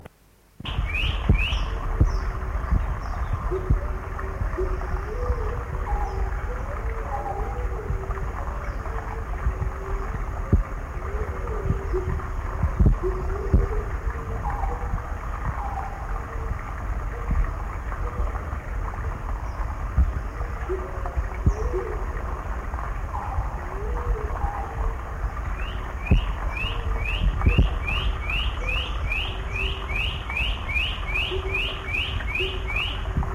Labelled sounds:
Rufous Paradise Flycatcher (Terpsiphone cinnamomea)
- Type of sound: song
- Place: Talaud, Indonesia
- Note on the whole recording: Previously published on AVoCet as AV5667. Certainty: 100%. ID determined by: not specifically indicated; recordist normally sees birds recorded and indicates if any question; similar to AV cuts. GPS: estimate from Google Earth. Recorded August 27-September 1, 1996